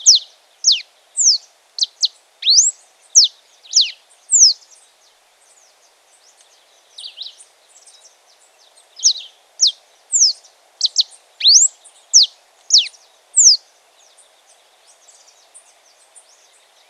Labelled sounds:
Ringed Warbling Finch (Microspingus torquatus)